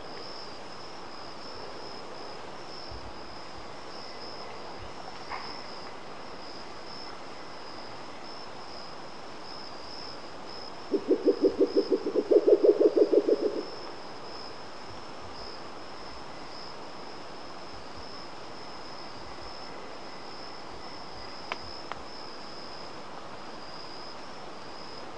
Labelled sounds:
Spectacled Owl (Pulsatrix perspicillata)
- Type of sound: song